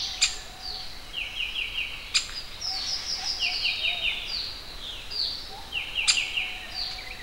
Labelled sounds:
Smoky-brown Woodpecker (Leuconotopicus fumigatus)